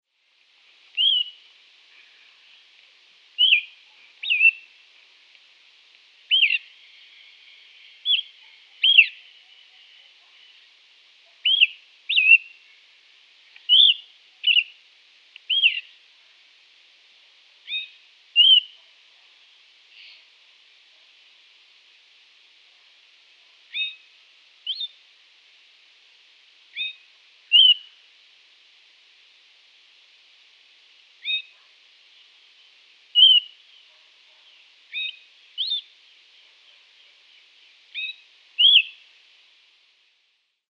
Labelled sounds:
Austral Thrush (Turdus falcklandii)
- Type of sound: song
- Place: PN Lago Puelo, Chubut, Argentina